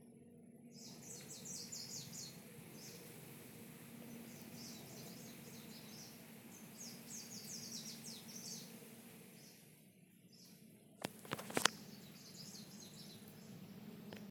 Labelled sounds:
Greenish Warbler (Phylloscopus trochiloides)
- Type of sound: call